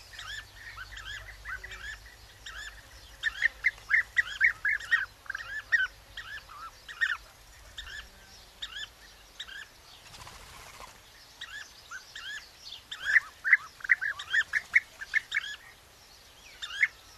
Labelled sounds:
European Bee-eater (Merops apiaster)